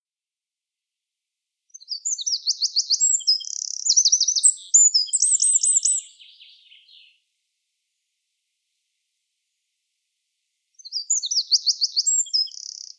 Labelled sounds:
Eurasian Wren (Troglodytes troglodytes)
- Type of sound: song
- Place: Recklinghausen, Ruhrgebiet, Nordrhein-Westfalen, Germany
- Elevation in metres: 50
- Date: 2017-07-02 15:53